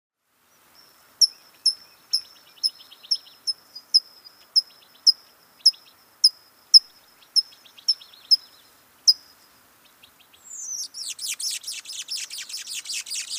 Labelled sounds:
California Towhee (Melozone crissalis)
- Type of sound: call, flight call
- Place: plateau road south of Monument Road, San Diego, San Diego County, California, United States
- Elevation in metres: 80
- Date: 2015-04-06 07:47
- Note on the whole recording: the first few seconds and the very end were in flight, interaction call at 0:10.2 (a second California Towhee flew within 15 meters of the first and the first California Towhee made the interaction calls), they flew away together at end of recording